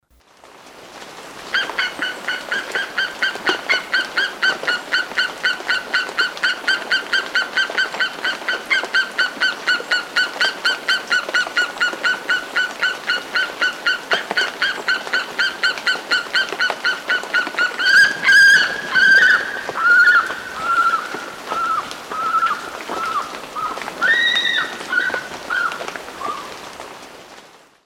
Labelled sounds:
Andean Guan (Penelope montagnii)
- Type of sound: alarm and flight calls
- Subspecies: atrogularis
- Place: Pichincha: Yanacocha, Volcán Pichincha, Ecuador
- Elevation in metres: 3500